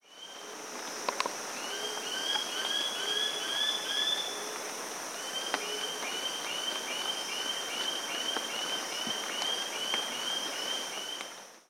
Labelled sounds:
Rufous Woodpecker (Micropternus brachyurus)
- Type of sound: call
- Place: Seribu Riam, Murung Raya, Central Kalimantan, Indonesia
- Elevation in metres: 850
- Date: 2014-04-13 15:00